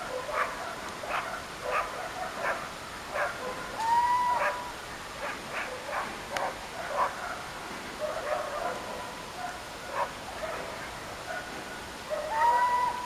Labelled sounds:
Little Owl (Athene noctua)
- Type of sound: song